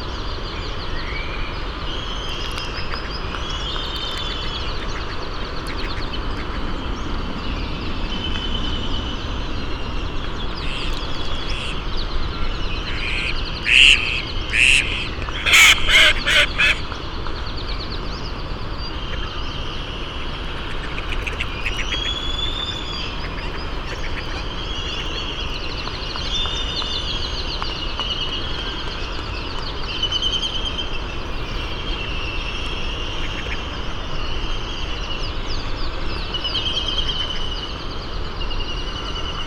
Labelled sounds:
Laysan Duck (Anas laysanensis)
- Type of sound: call